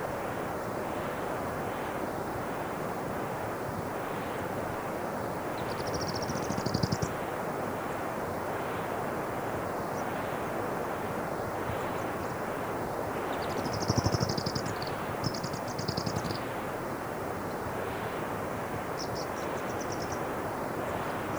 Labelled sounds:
Pale-tailed Canastero (Asthenes huancavelicae)
- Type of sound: song